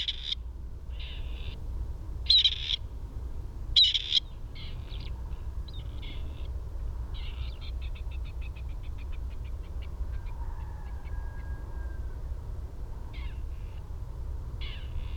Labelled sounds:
Grey Partridge (Perdix perdix)
- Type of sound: call